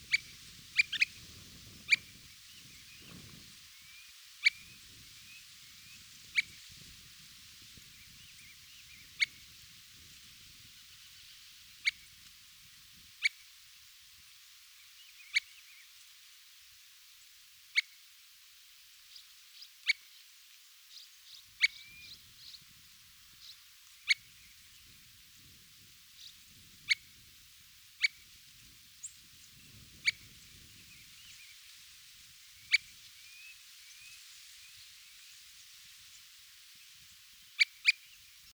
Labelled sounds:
Brown-crested Flycatcher (Myiarchus tyrannulus)
- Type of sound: call